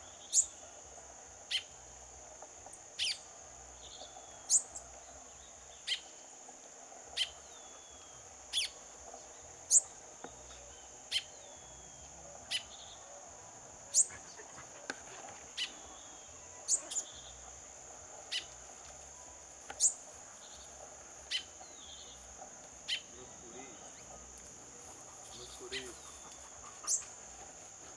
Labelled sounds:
Lemon-rumped Tanager (Ramphocelus icteronotus)
- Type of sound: call